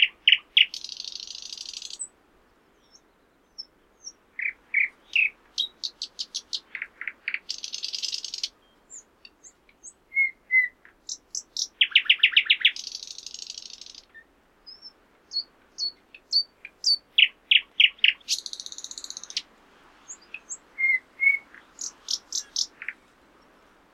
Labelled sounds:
Thrush Nightingale (Luscinia luscinia)
- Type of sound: song